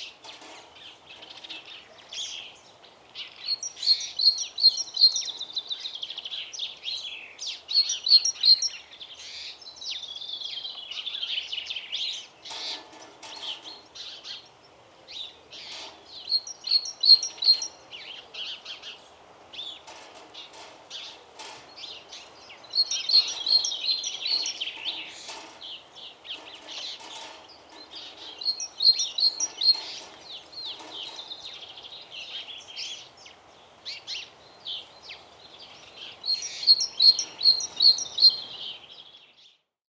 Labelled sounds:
Great Tit (Parus major)
- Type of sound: song